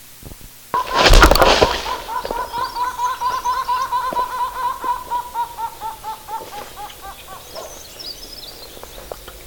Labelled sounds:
Prong-billed Barbet (Semnornis frantzii)
- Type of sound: duet, song
- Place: Bajo Gloria, Genesis II Natural Area, Costa Rica
- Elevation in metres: 2300
- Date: 1992-03-25